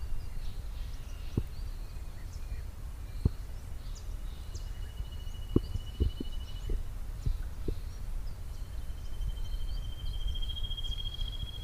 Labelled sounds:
Trilling Cisticola (Cisticola woosnami)
- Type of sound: call